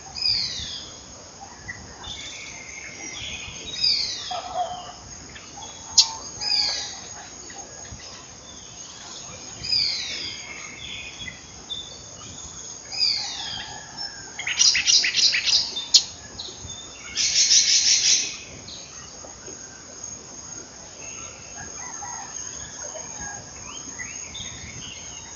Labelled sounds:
Cebu Flowerpecker (Dicaeum quadricolor)